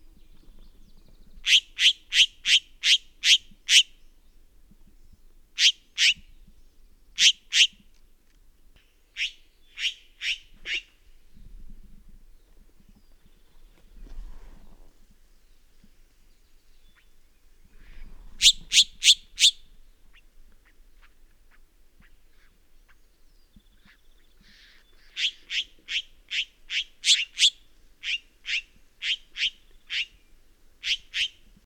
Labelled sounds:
Mexican Jay (Aphelocoma wollweberi)
- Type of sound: call